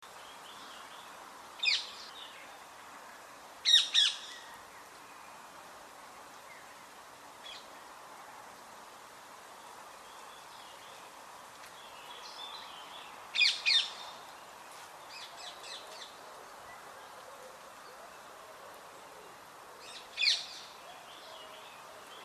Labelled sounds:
Rose-ringed Parakeet (Psittacula krameri)
- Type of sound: call
- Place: Handschuhsheimer Feld, (near Heidelberg), Baden-Württemberg, Germany
- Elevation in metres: 110
- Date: 2019-07-07 05:51